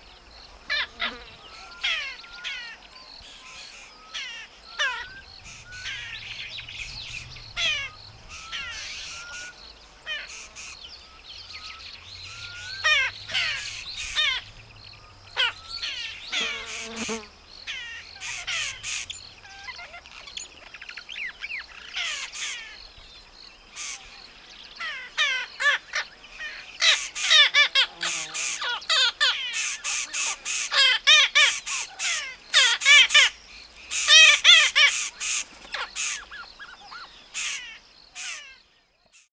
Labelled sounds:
Stresemann's Bushcrow (Zavattariornis stresemanni)
- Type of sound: call